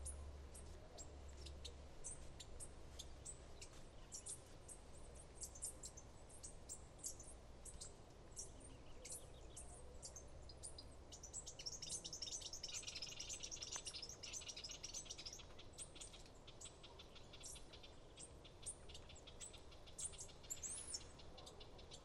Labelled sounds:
Scarlet-bellied Mountain Tanager (Anisognathus igniventris)